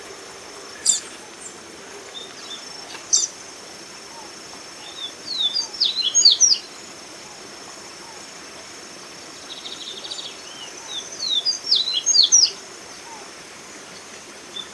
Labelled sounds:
Dubois's Seedeater (Sporophila ardesiaca)
- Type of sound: call, song
- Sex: male
- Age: adult
- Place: Aparecida de Goiânia, Viveiro Madeira Real, Goiás, Brazil
- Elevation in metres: 750
- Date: 2022-02-26 7:57